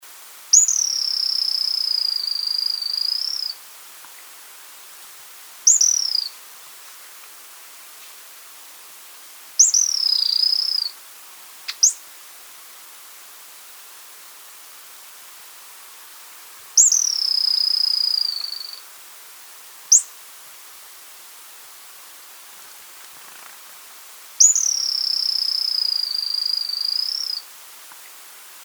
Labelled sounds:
Crowned Chat-Tyrant (Silvicultrix frontalis)
- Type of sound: song
- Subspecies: frontalis
- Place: Yanacocha reserve, Pichincha, Ecuador
- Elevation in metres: 3500
- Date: 2002-09-13 08:00